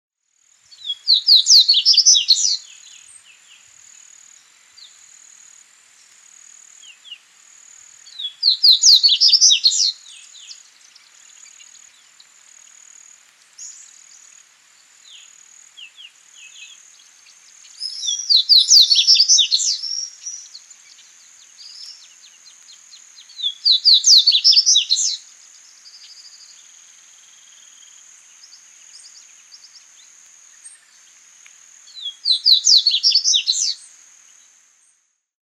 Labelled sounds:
Yellow-bellied Seedeater (Sporophila nigricollis)
- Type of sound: song
- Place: Presa Las Cuevas road, Tachira, Venezuela
- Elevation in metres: 700
- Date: 2000-08-01 12:00
- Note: ID certainty 100%. (Archiv. tape 114 side B track 27 seq. A)